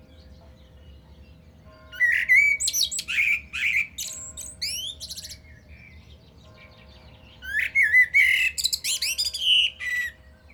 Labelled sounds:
Common Blackbird (Turdus merula)
- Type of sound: song